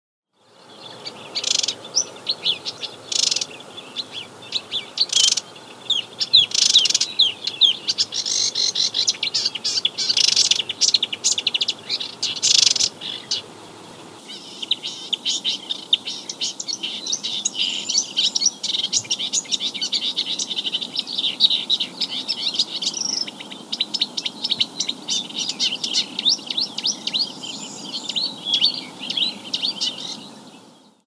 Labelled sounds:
Marsh Warbler (Acrocephalus palustris)
- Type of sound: song
- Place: Gradska opština Golubovci, Podgorica, Montenegro
- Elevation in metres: 10
- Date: 2016-05-18 09:00